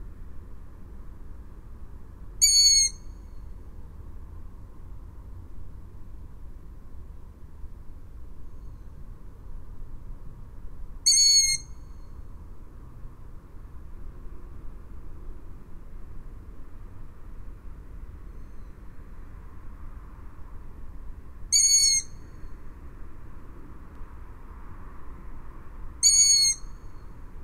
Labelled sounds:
Long-eared Owl (Asio otus)
- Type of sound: begging call